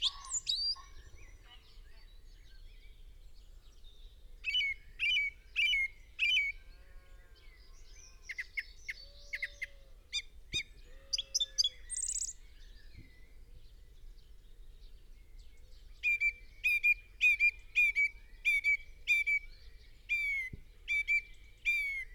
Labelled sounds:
Song Thrush (Turdus philomelos)
- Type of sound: song